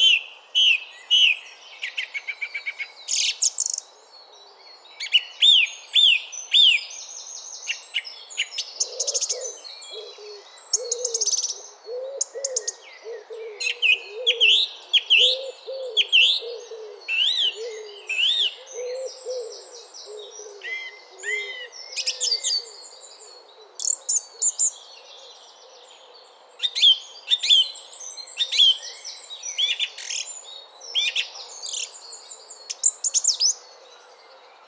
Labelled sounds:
Song Thrush (Turdus philomelos)
- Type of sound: song